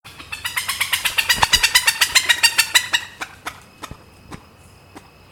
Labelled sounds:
Grey-cowled Wood Rail (Aramides cajaneus)
- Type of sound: alarm call
- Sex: male
- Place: Alta Floresta Eventos - Av. Samambaia Campus UFGO., Brazil
- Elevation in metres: 800
- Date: 2019-10-10 07:30
- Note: Casal - Ave aflita devido a presença de um pequeno cão na sua área d ninho - Alta Floresta Eventos - Mata seca com uma distancia considerável da presença de agua - Dia chuvoso